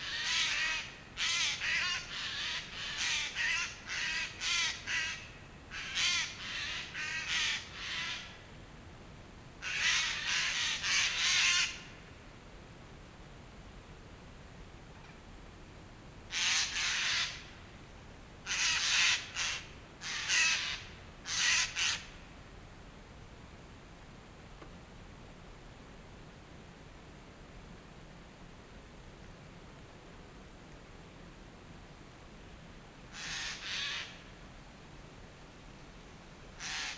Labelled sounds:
Eurasian Jay (Garrulus glandarius)
- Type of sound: alarm call